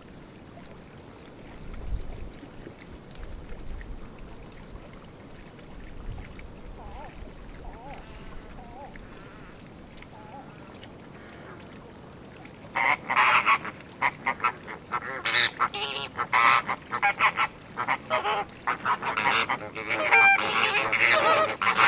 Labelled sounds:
American Flamingo (Phoenicopterus ruber)